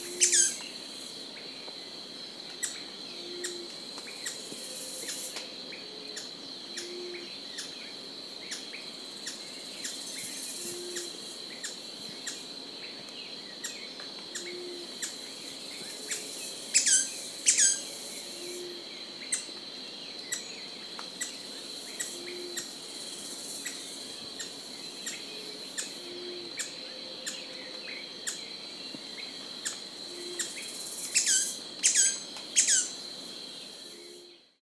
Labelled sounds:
Slaty-capped Flycatcher (Leptopogon superciliaris)